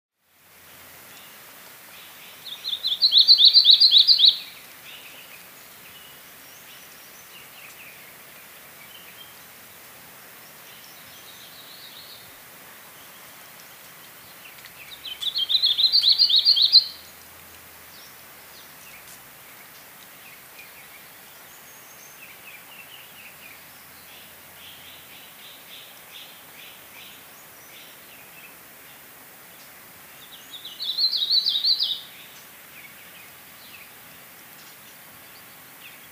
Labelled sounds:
Painted Whitestart (Myioborus pictus)
- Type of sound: song
- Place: South Fork Road, Portal, Arizona, United States
- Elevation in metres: 1600
- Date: 2015-05-01 10:59